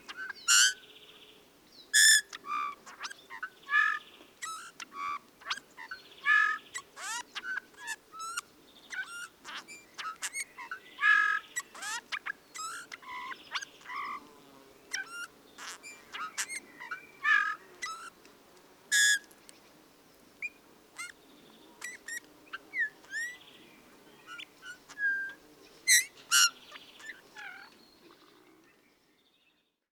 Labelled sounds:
Eurasian Bullfinch (Pyrrhula pyrrhula)
- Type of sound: song